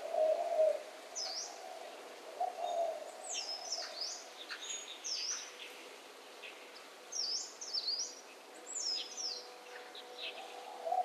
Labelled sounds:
Yellow-browed Warbler (Phylloscopus inornatus)